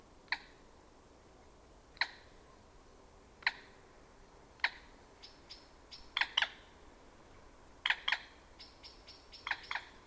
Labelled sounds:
Common Moorhen (Gallinula chloropus)
- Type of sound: call
- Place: Arrondissement d’Ath (near Bernissart), Hainaut, Wallonia, Belgium
- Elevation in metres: 20
- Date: 2021-01-10 17:00